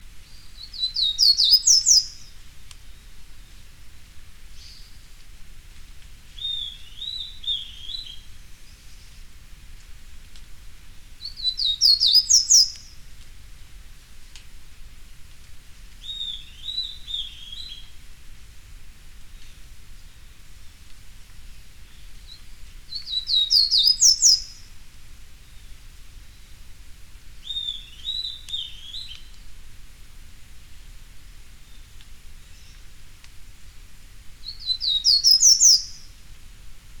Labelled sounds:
Golden-crowned Warbler (Basileuterus culicivorus)
- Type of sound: song
- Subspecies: auricapilla
- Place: Carmo road, Rio de Janeiro, Brazil
- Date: 2004-07-28 06:30